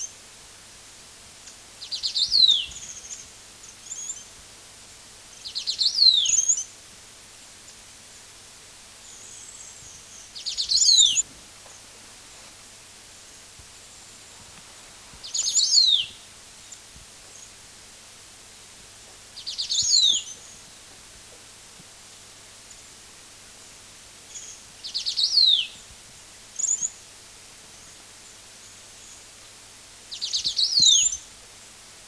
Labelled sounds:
Streaked Laughingthrush (Trochalopteron lineatum)
- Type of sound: song